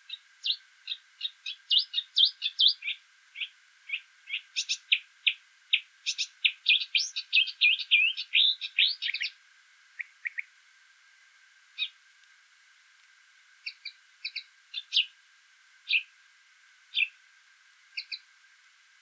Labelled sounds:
Marsh Warbler (Acrocephalus palustris)
- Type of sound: song